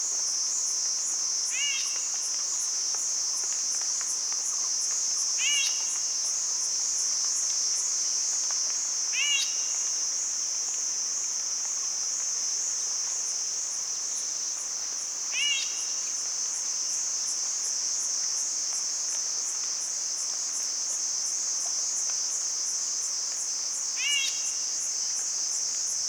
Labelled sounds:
Grey-eyed Bulbul (Iole propinqua)
- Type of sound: call
- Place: Doi Chiang Dao checkpoint road, Thailand
- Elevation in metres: 900
- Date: 2016-02-28 12:06